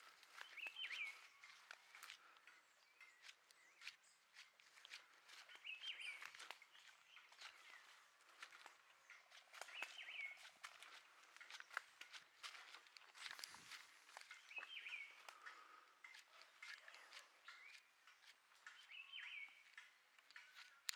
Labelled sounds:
Rufous-browed Peppershrike (Cyclarhis gujanensis)
- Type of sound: song
- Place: San Carlos, Córdoba, Colombia
- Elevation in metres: 10
- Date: 2016-05-09 12:50
- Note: Singing from concealed perch in canopy of open secondary forest near cattle pastures. Recording filtered for clarity